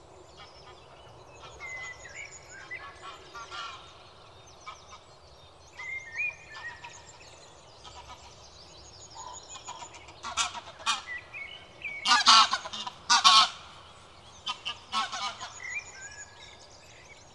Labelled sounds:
Greylag Goose (Anser anser)
- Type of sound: flight call
- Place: Gmina Jeziorzany (near Blizocin), Lubartów County, Lublin Voivodeship, Poland
- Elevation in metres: 130
- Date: 2022-04-24 05:05